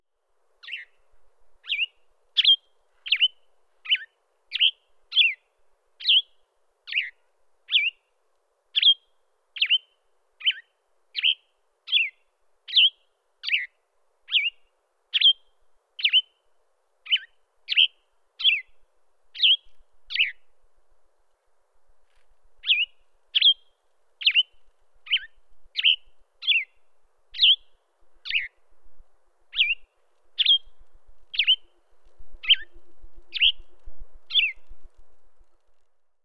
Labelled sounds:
Grey Vireo (Vireo vicinior)
- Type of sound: song
- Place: Hanging Flume, Dolores River, Montrose County, Colorado, United States
- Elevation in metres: 1450
- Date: 2008-05-23 15:32
- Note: After playback. Coordinates may be off somewhat. Locality is 2 km S Hanging Flume roadside monument